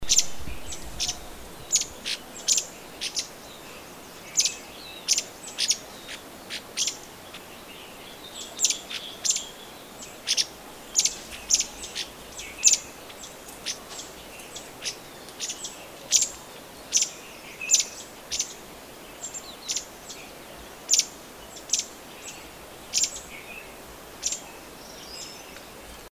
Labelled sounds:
Streaked Laughingthrush (Trochalopteron lineatum)
- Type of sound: call
- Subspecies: lineatum
- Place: Forest below Pine Crest Resort, Bhimtal, Uttarakhand, India
- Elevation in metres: 1300
- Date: 2011-03-01
- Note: A pair of birds foraging in a copse of pines